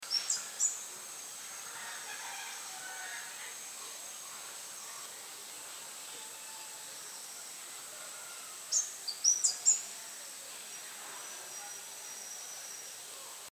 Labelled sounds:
Pemba Sunbird (Cinnyris pembae)
- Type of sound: song
- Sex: male
- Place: Wete, North Pemba Region, Tanzania
- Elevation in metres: 10
- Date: 2017-10-20 18:19